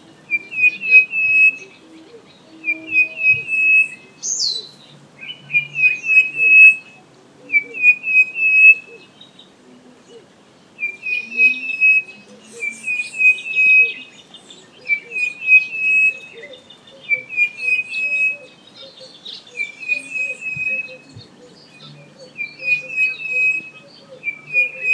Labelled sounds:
Orange-breasted Bushshrike (Chlorophoneus sulfureopectus)
- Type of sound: song